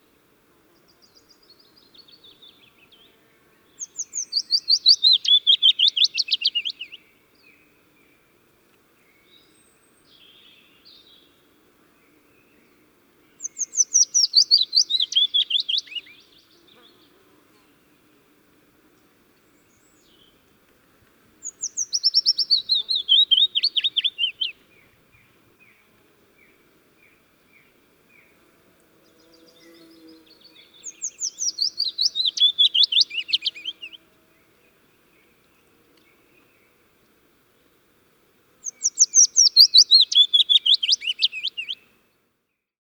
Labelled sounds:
Willow Warbler (Phylloscopus trochilus)
- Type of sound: song